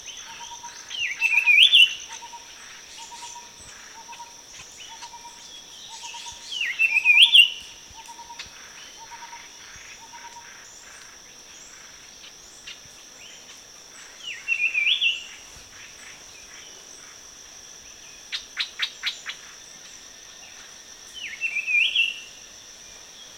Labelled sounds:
Brown-cheeked Fulvetta (Alcippe poioicephala)
- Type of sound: song
- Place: Baan Maka Nature Resort, Thailand
- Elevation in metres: 110
- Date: 2014-03-16 12:00
- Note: One in bamboo grove in the gardens